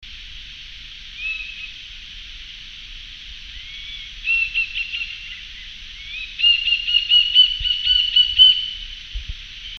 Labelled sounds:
Roadside Hawk (Rupornis magnirostris)
- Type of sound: song
- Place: Foz Rio Monte Alegre, Chapecó, Santa Catarina, Brazil
- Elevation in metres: 500
- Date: 2010-04-16 10:50